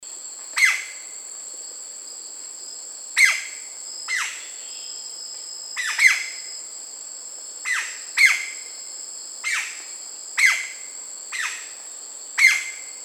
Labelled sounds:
White-bellied Woodpecker (Dryocopus javensis)
- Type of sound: call
- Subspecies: parvus
- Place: Teupah Selatan, Kabupaten Simeulue, Aceh, Indonesia
- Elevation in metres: 60
- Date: 2019-09-01 11:20